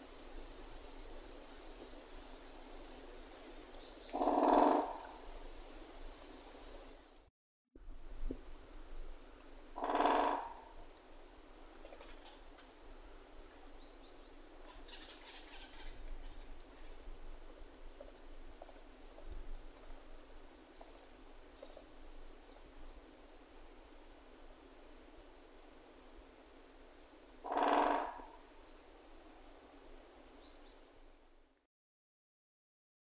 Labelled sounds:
Great Spotted Woodpecker (Dendrocopos major)
- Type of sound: drumming